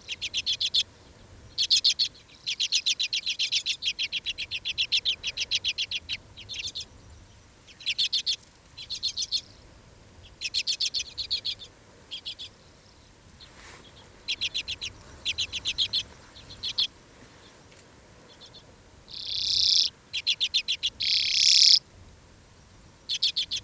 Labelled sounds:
Arctic Redpoll (Acanthis hornemanni)